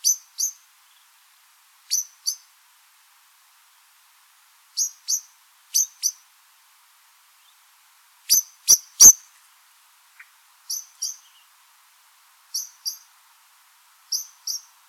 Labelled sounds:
Common Blackbird (Turdus merula)